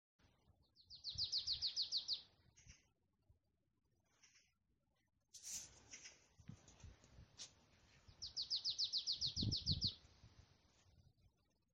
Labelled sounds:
Marsh Tit (Poecile palustris)
- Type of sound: song
- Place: 林泉高致, China
- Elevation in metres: 40
- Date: 2019-02-08 11:30